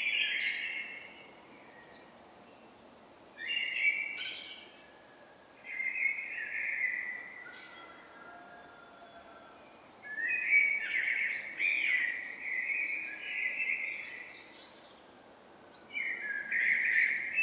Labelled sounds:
Common Blackbird (Turdus merula)